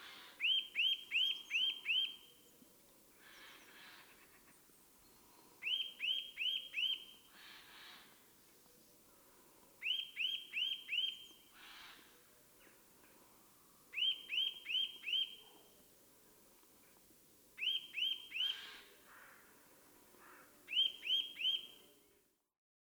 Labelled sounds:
Eurasian Nuthatch (Sitta europaea)
- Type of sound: song